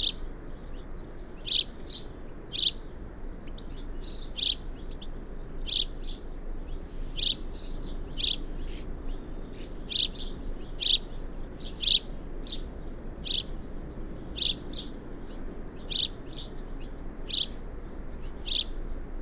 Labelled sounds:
House Sparrow (Passer domesticus)
- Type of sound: call